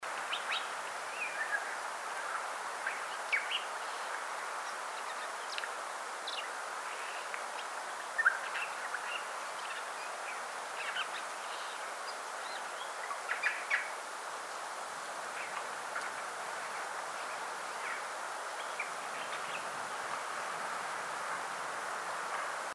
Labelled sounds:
Eurasian Jay (Garrulus glandarius)
- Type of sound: song
- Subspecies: brandtii
- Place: Erdene, Ulaanbaatar (approx location), Mongolia
- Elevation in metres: 2000
- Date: 2019-05-20 10:41
- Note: This was recorded after seeing a Eurasian Jay fly into the area, and is assumed to be this species giving an unusual (?) subsong